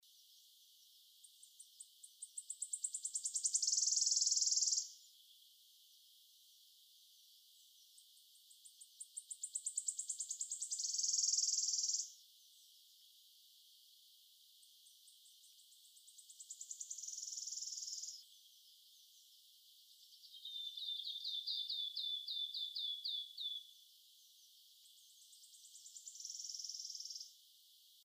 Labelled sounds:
Wood Warbler (Phylloscopus sibilatrix)
- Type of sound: song
- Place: Allen Banks, Northumberland, United Kingdom
- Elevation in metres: 125
- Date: 2012-05-20 07:00